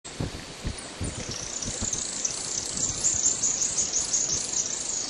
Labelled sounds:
Equatorial Greytail (Xenerpestes singularis)
- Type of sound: Song
- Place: Affluente, Amazonas, Peru
- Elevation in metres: 1200
- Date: 2006-06-28 16:48